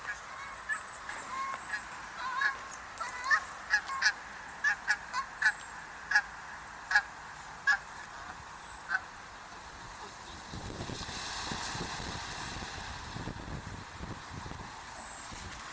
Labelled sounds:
Canada Goose (Branta canadensis)
- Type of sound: flight call
- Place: Genneper Parken, Eindhoven, Noord-Brabant, Netherlands
- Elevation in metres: 20
- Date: 2021-09-22 11:00